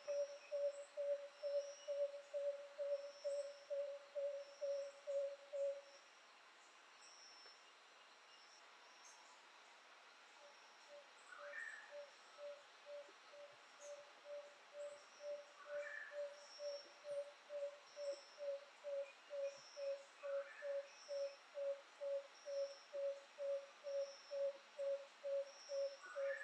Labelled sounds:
Tawny-bellied Screech Owl (Megascops watsonii)
- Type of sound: song